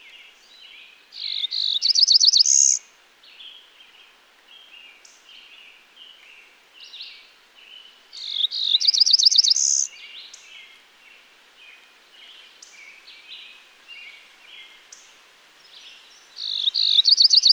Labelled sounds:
Cerulean Warbler (Setophaga cerulea)
- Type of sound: song